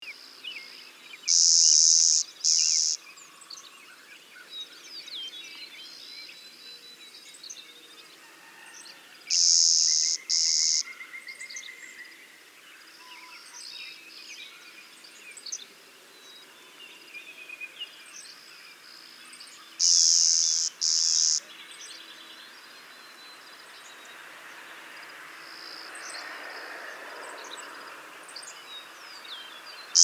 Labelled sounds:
Clay-colored Sparrow (Spizella pallida)
- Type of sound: song
- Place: Afton State Park, Washington County, Minnesota, United States
- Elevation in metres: 240
- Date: 2016-06-05 6:06
- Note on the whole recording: Singing from from scrub along a prairie trail. Clear and cool morning just after sunrise